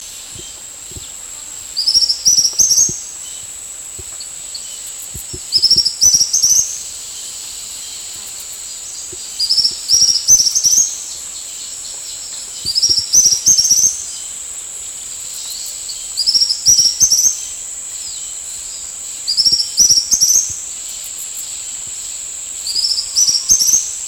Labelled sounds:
Tropical Kingbird (Tyrannus melancholicus)
- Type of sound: song
- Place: Caño Colorado, Monagas, Venezuela
- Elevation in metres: 0
- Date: 1994-11-06 08:30
- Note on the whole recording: ID certainty 100%. (Archiv. tape 12 side A track 26 seq. A)